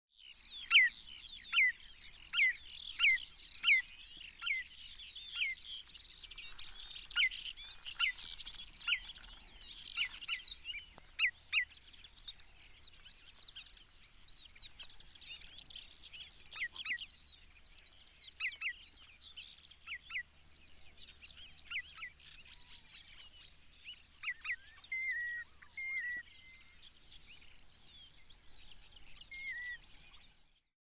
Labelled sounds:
Marsh Sandpiper (Tringa stagnatilis)
- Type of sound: call
- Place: Maishukur, Kazakhstan
- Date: 2023-05-28 09:00